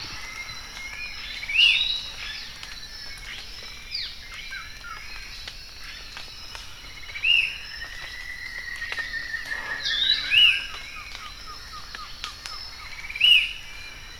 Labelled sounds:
Spot-winged Antshrike (Pygiptila stellaris)
- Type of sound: song
- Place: Rio Cristalino Jungle Lodge, Mato Grosso, Brazil
- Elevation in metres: 200
- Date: 2005-07-23 06:45